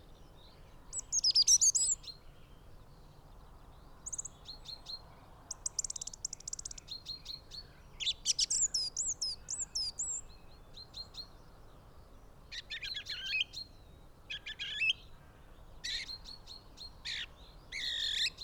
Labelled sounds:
Song Thrush (Turdus philomelos)
- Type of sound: song